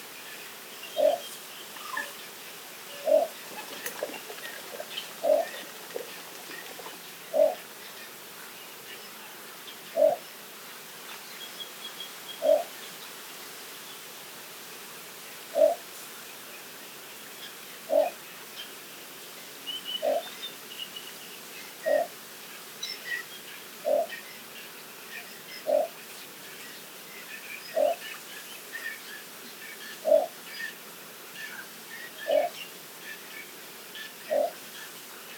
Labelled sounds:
Little Bittern (Ixobrychus minutus)
- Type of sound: call
- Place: Comuna Pardina, Județul Tulcea, Romania
- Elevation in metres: 0
- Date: 2014-06-28 05:00